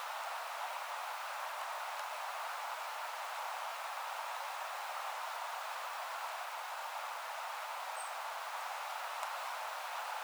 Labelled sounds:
Golden-backed Mountain Tanager (Cnemathraupis aureodorsalis)